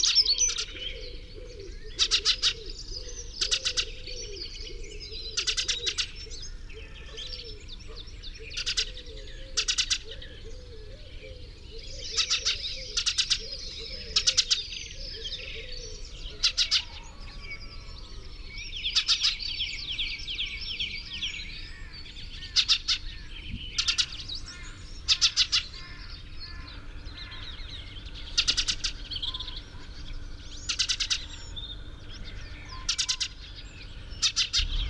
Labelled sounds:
Eurasian Tree Sparrow (Passer montanus)
- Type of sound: call